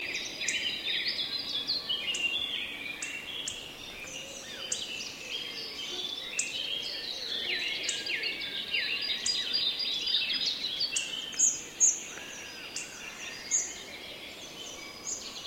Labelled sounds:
Hawfinch (Coccothraustes coccothraustes)
- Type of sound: call
- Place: Kotten, Winterswijk, Gelderland, Netherlands
- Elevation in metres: 40
- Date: 2017-04-16 08:00